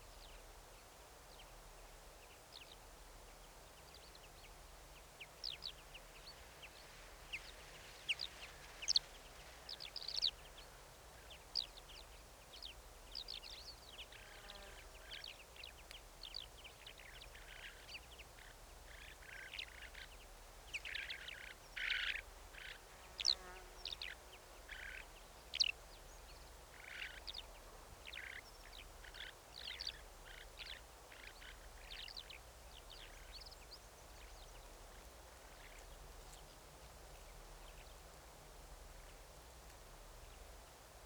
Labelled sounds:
Eurasian Skylark (Alauda arvensis)
- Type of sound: flight call
- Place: Armorique Natural Regional Park (near Ouessant), Finistère, Bretagne, France
- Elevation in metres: 30
- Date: 2018-10-30 09:00